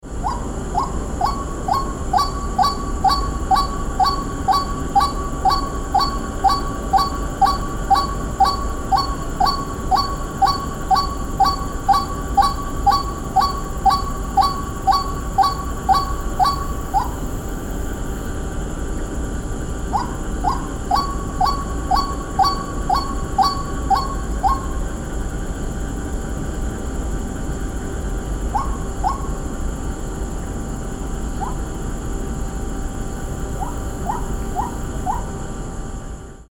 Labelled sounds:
White-breasted Waterhen (Amaurornis phoenicurus)
- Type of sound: song
- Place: Taiwan (near Taipei), Taipei City, Taiwan
- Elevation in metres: 10
- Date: 2018-05-28 23:00